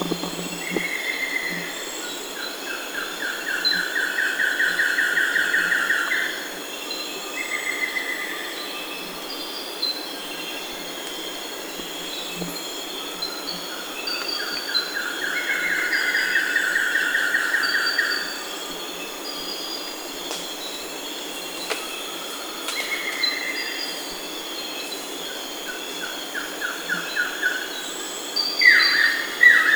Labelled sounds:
Amazonian Barred Woodcreeper (Dendrocolaptes certhia)
- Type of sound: song